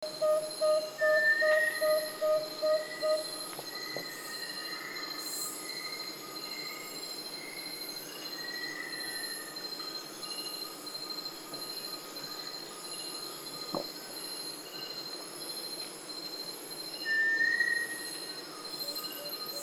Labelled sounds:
Little Tinamou (Crypturellus soui)
- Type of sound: song
- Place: Manoel Urbano, State of Acre, Brazil
- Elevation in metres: 240
- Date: 2017-07-24 07:00
- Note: FCF 2693